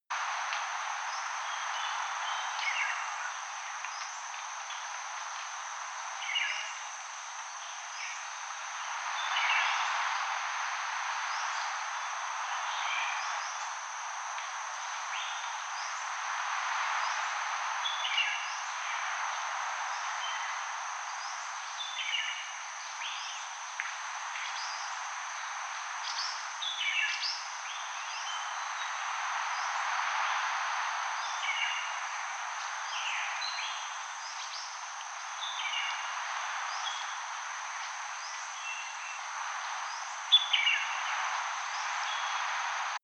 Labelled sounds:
Red-whiskered Bulbul (Pycnonotus jocosus)
- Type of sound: song
- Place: Ranger's_Building_Saddle_Peak_NP_North_Andaman_Island_India, India
- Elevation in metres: 0
- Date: 2022-03-17 07:08
- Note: Noise from waves